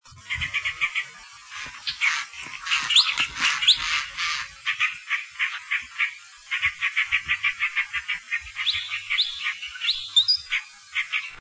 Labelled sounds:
Golden-tufted Mountain Grackle (Macroagelaius imthurni)
- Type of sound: alarm call, call
- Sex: female, male
- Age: juvenile
- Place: Sección Capital Gran Sabana, La Gran Sabana, Bolívar, Venezuela
- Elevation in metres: 1300
- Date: 2007-05-23 06:00
- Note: A small group of grackles of about 6 individuals. The group finds a perched hawk (Leucopternis?) and one grackle mobs it while uttering mobbing calls that sounds like "pnnnf" (remarkably similar to those of Grayish Baywings). The other grackles produced other type of calls, possibly alarm calls